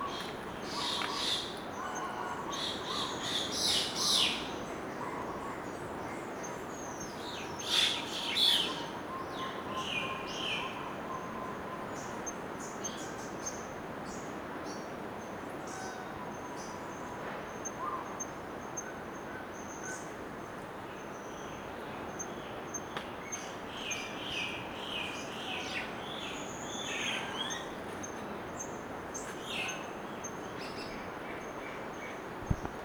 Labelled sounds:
Common Myna (Acridotheres tristis)
- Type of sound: song
- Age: adult
- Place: La Passe, La Digue, Seychelles
- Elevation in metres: 10
- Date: 2022-02-20 16:30